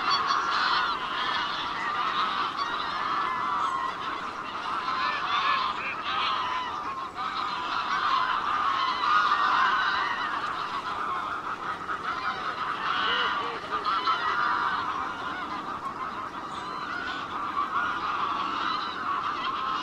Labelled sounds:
Greylag Goose (Anser anser)
- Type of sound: call